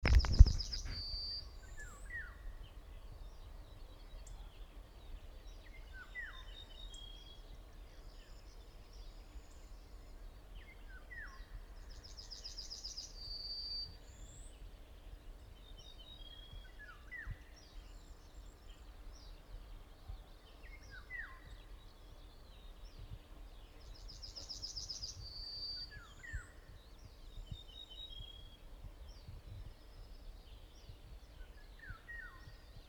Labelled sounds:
Eurasian Golden Oriole (Oriolus oriolus)
- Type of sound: song
- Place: Gmina Wielichowo (near Reńsko), grodziski, wielkopolskie, Poland
- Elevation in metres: 70
- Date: 2019-05-19 08:30